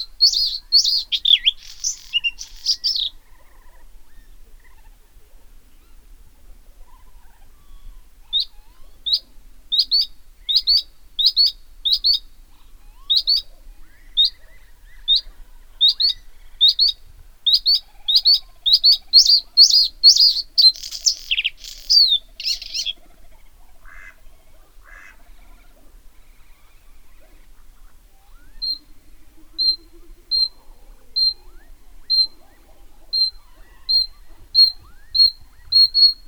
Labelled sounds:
Bluethroat (Luscinia svecica)
- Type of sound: song